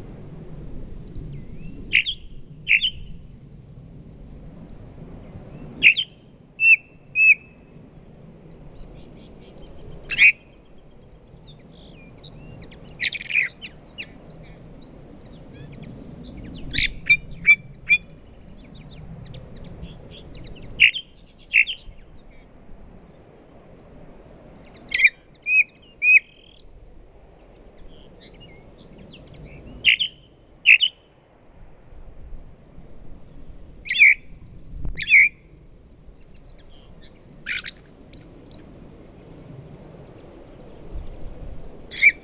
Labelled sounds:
Ring Ouzel (Turdus torquatus)
- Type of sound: song